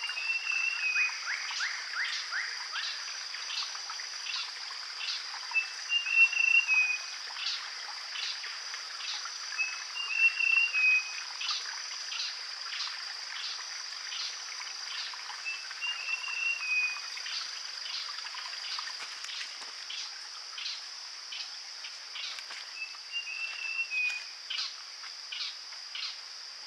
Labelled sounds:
Rusty Mouse-warbler (Origma murina)